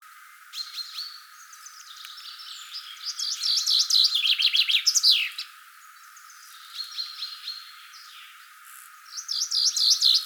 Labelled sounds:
Common Chaffinch (Fringilla coelebs)
- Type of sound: song
- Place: Cheboksary, gorod Cheboksary, Республика Чувашская - Чувашия, Russian Federation
- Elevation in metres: 190
- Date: 2014-03-25 08:30